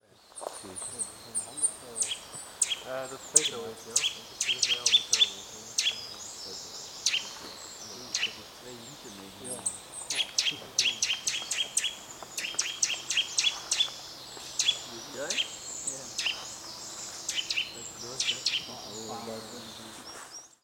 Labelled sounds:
Eurasian Nuthatch (Sitta europaea)
- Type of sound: call
- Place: Hirkan National Park, Azerbaijan
- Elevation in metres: 280
- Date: 2022-03-01 10:00